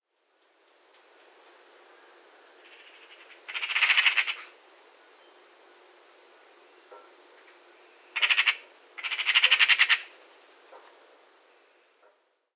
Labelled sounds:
Eurasian Magpie (Pica pica)
- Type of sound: call
- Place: Tychy, Tychy, śląskie, Poland
- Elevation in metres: 260
- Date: 2020-03-17 17:30